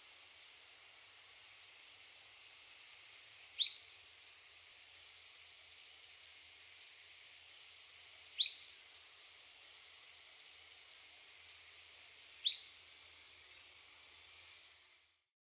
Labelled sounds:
La Sagra's Flycatcher (Myiarchus sagrae)
- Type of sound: call